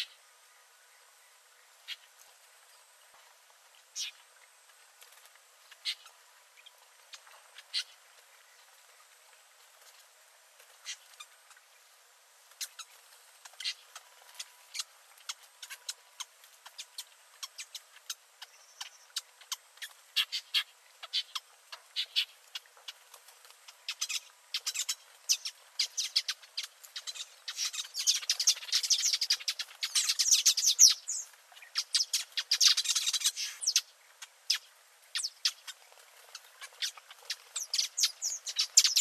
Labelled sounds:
Black-headed Weaver (Ploceus melanocephalus)